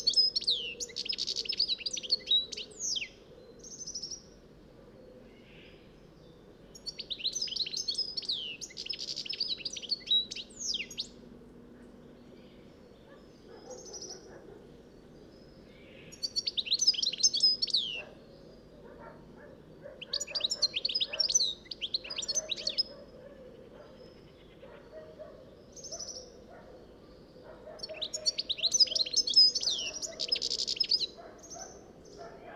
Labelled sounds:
European Goldfinch (Carduelis carduelis)
- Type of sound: song